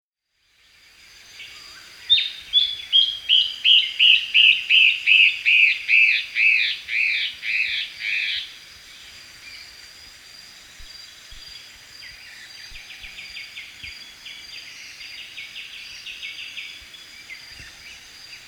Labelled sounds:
Yellow-browed Antbird (Hypocnemis hypoxantha)
- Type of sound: song
- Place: Allpahuayo - Mishana Reserve, Loreto, Peru
- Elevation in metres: 120
- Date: 2010-07-21 07:00